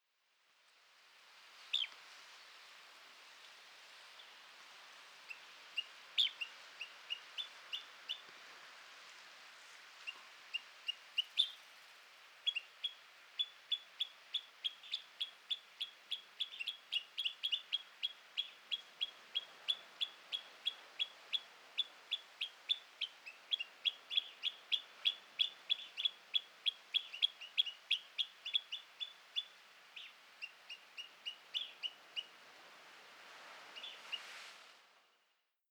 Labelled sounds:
Shore Dotterel (Thinornis novaeseelandiae)
- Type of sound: call
- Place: Mangere Island, Chatham Islands, New Zealand
- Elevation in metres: 50
- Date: 2019-03-19 10:00